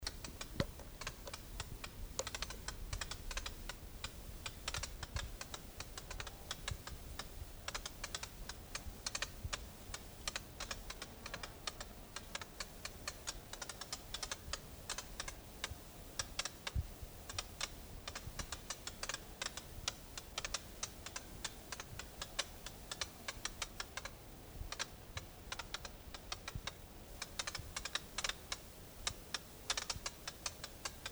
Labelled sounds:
Toucan Barbet (Semnornis ramphastinus)
- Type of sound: call
- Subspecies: ramphastinus
- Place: 9km ENE Mindo, Pichincha, Ecuador
- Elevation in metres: 2200
- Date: 1997-07-19 10:15
- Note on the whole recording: Calls from a pair in response to playback. At end, the calls got louder as a large, dark raptor flew over; the barbets dove into the tree